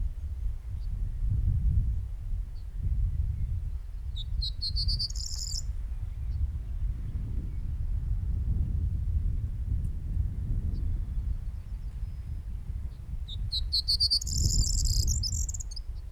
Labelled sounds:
Corn Bunting (Emberiza calandra)
- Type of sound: song